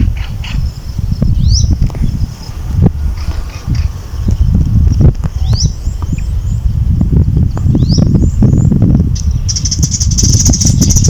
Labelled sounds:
Pygmy Sunbird (Hedydipna platura)